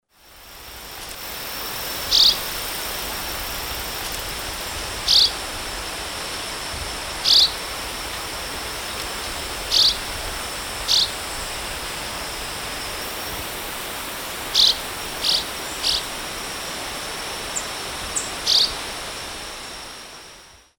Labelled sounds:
Southern Rough-winged Swallow (Stelgidopteryx ruficollis)
- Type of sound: call
- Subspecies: ruficollis
- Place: Zamora-Chinchipe: Río Bombuscaro, Ecuador
- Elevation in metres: 1000
- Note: Moore et al. 2013: Bird Sounds of Ecuador DVD Perched group. Edited